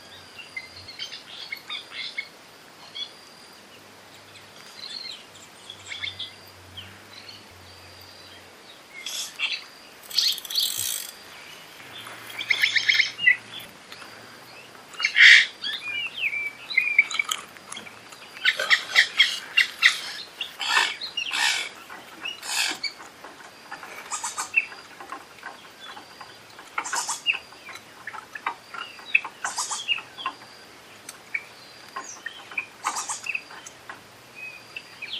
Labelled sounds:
Yellow-rumped Cacique (Cacicus cela)
- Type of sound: call, song
- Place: Santa Rita do Novo Destino, Goiás, Chácara Jayrson, Brazil
- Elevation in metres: 500
- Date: 2022-06-10 9:27